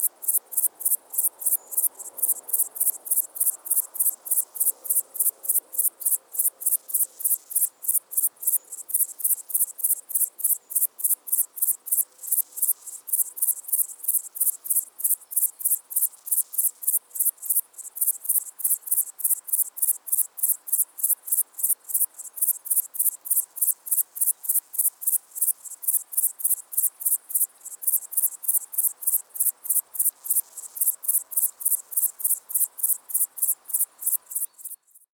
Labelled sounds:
Spanish Green Bush-cricket (Tettigonia hispanica)
- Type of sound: calling song